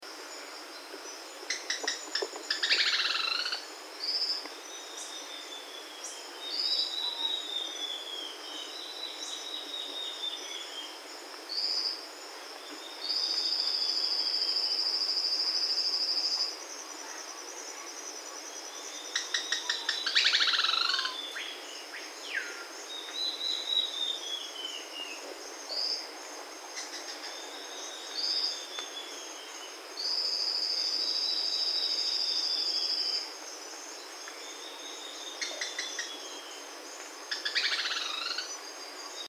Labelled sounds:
Black-and-white Tody-Flycatcher (Poecilotriccus capitalis)
- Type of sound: call, song
- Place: Canaã dos Carajás, Canaã dos Carajás, Pará, Brazil
- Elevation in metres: 240
- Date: 2015-02-01 07:00